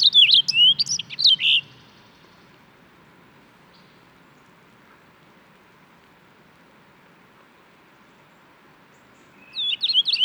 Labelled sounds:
Purple Finch (Haemorhous purpureus)
- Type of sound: song